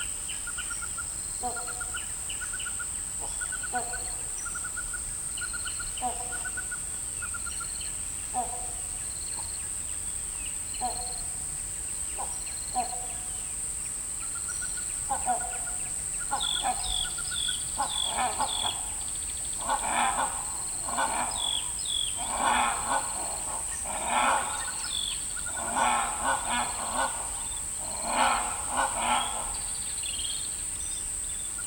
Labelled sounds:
Great Hornbill (Buceros bicornis)